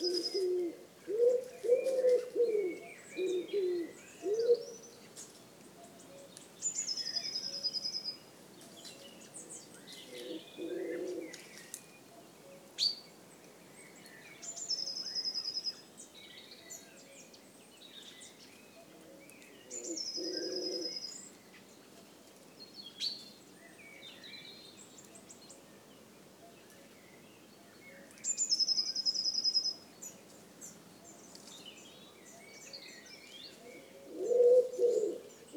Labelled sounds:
Common Wood Pigeon (Columba palumbus)
- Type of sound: song